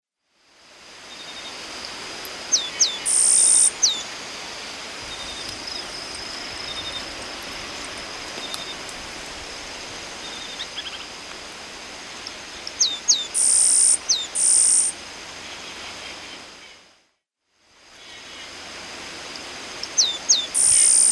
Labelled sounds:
Yellow-browed Sparrow (Ammodramus aurifrons)
- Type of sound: song
- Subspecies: aurifrons
- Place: Zamora-Chinchipe: lower Loja-Zamora road, Ecuador
- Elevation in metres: 1400